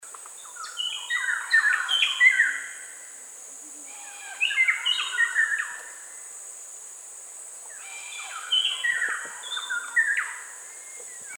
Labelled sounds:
White-bellied Pitohui (Pseudorectes incertus)
- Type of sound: song
- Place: Elevala River, Western Province, Papua New Guinea
- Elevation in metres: 30
- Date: 2007-06-13 16:18
- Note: Responding to the noise of the outboard motor!